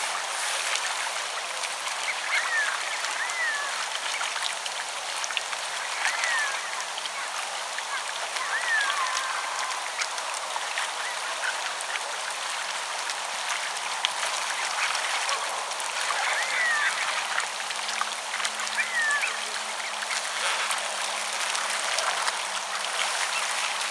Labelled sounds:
Redhead (Aythya americana)
- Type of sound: call